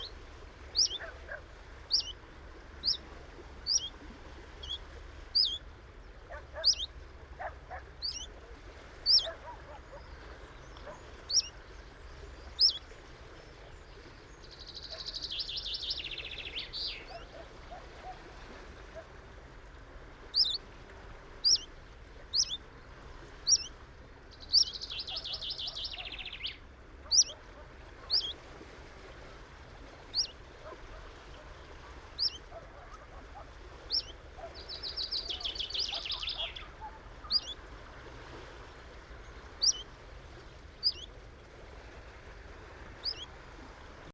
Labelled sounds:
Common Chiffchaff (Phylloscopus collybita)
- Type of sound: call